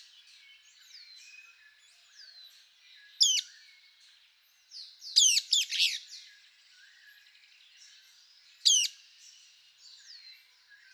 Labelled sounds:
Social Flycatcher (Myiozetetes similis)
- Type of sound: dawn song